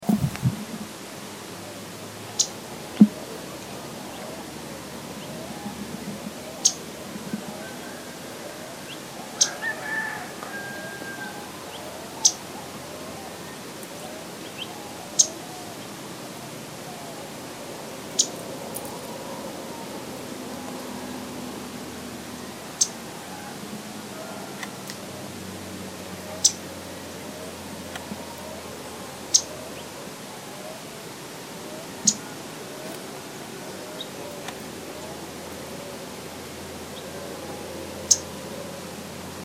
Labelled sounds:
Orange-breasted Bunting (Passerina leclancherii)
- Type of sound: call
- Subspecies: grandior
- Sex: male
- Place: Zona arqueológica de Xochicalco, Morelos, Mexico
- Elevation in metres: 1300
- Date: 2018-03-04 07:30